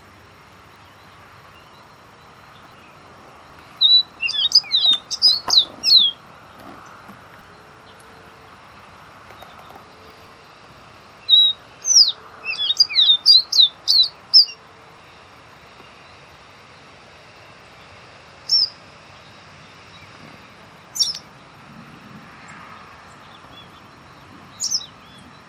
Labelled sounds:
Copper Seedeater (Sporophila bouvreuil)
- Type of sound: song